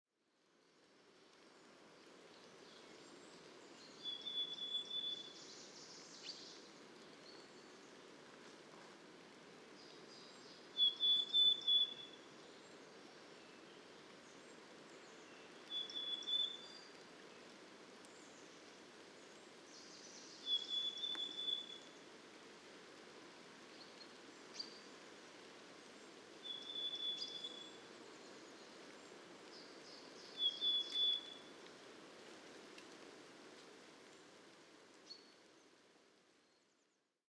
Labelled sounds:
Caspian Tit (Poecile hyrcanus)
- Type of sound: song
- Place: Roodbarak, Iran
- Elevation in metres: 1400
- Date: 2017-04-15 10:32